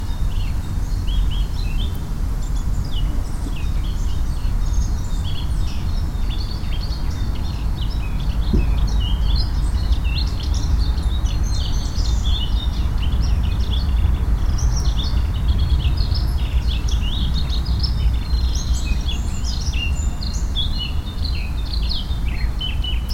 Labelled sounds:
Eurasian Blackcap (Sylvia atricapilla)
- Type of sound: song
- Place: Dziki Park Angielski na Gocławiu (near Warszawa), Warszawa, Mazowieckie, Poland
- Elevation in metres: 80
- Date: 2021-05-16 09:00